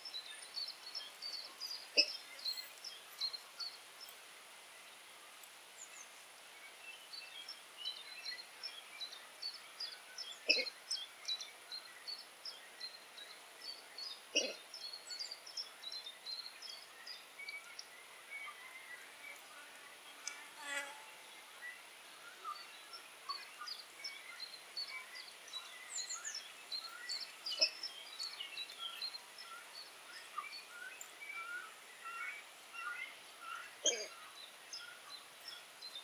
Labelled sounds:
Water Rail (Rallus aquaticus)
- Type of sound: call